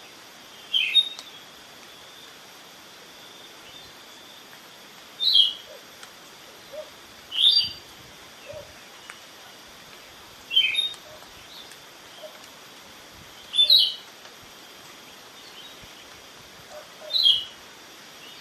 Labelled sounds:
Andean Solitaire (Myadestes ralloides)
- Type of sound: song